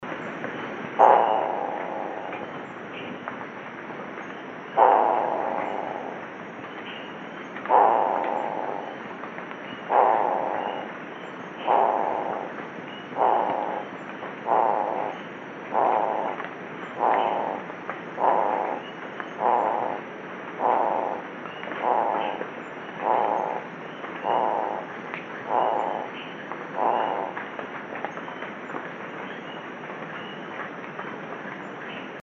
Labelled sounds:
Philippine Frogmouth (Batrachostomus septimus)
- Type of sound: call
- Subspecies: septimus
- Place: trail behind HQ, Paranas, Samar National Park, Eastern Visayas, Philippines
- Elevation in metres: 220
- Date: 2020-02-27 06:22